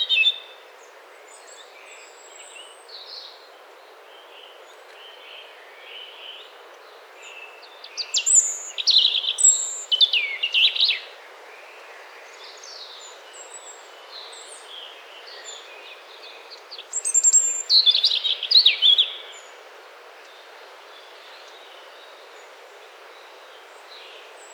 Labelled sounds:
European Robin (Erithacus rubecula)
- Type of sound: song